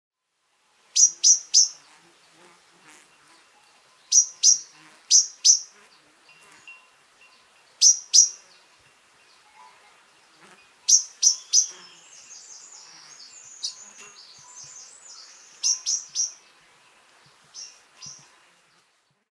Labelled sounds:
Chinese Beautiful Rosefinch (Carpodacus davidianus)
- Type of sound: flight call
- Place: Dong Lingshan (东灵山), Beijing, China
- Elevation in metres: 1850
- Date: 2020-07-04 13:00